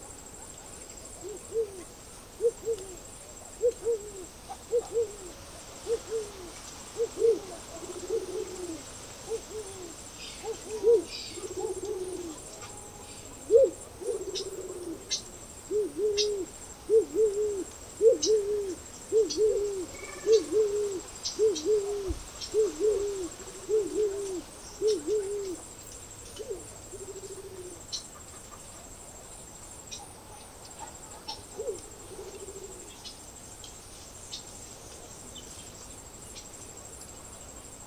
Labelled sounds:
Mourning Collared Dove (Streptopelia decipiens)